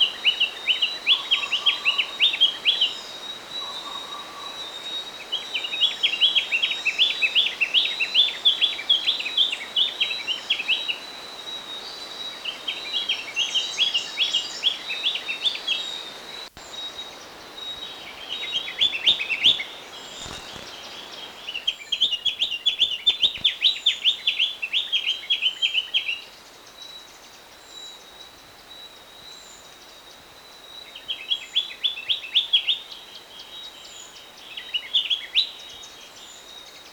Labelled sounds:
Dark Newtonia (Newtonia amphichroa)